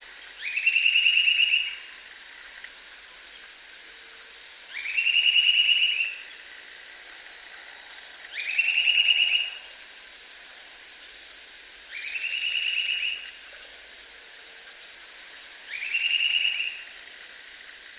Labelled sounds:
Grey-hooded Attila (Attila rufus)
- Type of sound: song
- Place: Doutor Pedrinho, Santa Catarina, Brazil
- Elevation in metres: 550
- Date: 2012-06-16 17:06